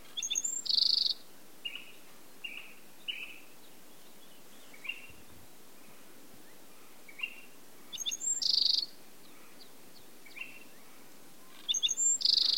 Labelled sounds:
Black-throated Sparrow (Amphispiza bilineata)
- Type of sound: song